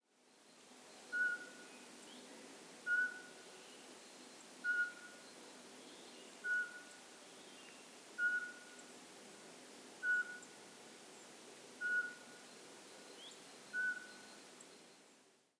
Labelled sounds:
Eurasian Pygmy Owl (Glaucidium passerinum)
- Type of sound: song
- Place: Nenzing (near Frastanz), Feldkirch District, Vorarlberg, Austria
- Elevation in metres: 1000
- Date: 2022-03-20 15:00